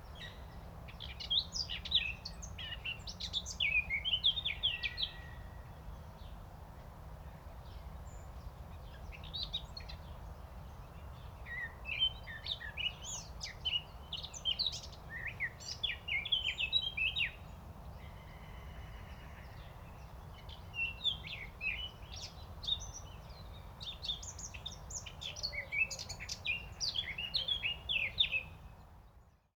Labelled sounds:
Eurasian Blackcap (Sylvia atricapilla)
- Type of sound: song